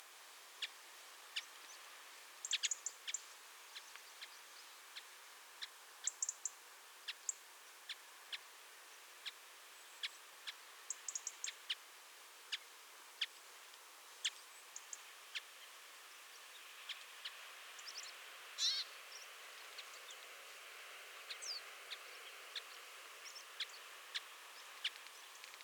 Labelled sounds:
Brambling (Fringilla montifringilla)
- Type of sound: call, flight call
- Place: De Koog, Texel, Noord-Holland, Netherlands
- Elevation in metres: 10
- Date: 2020-10-14 08:44